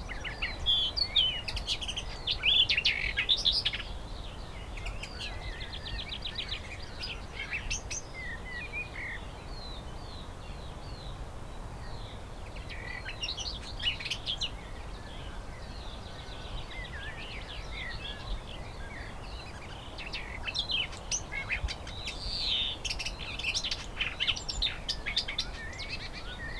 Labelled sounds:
Barred Warbler (Curruca nisoria)
- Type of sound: song